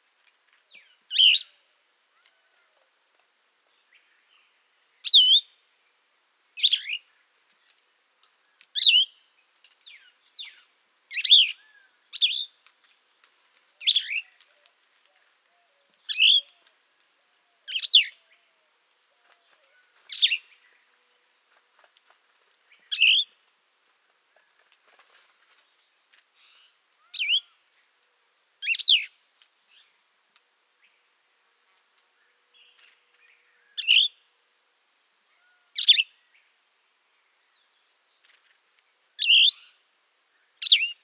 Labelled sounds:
Cassin's Vireo (Vireo cassinii)
- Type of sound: song